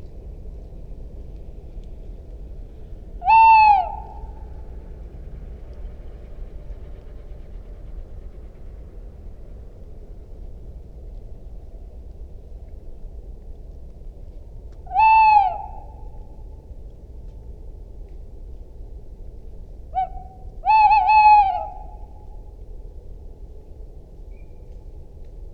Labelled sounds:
Tawny Owl (Strix aluco)
- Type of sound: song